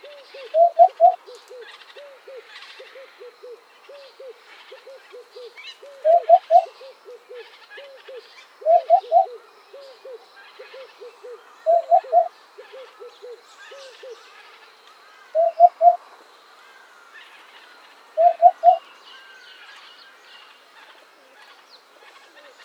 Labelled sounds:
African Hoopoe (Upupa africana)
- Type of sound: song